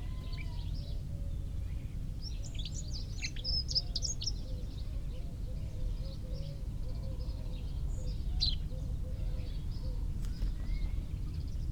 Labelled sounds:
Eurasian Tree Sparrow (Passer montanus)
- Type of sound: call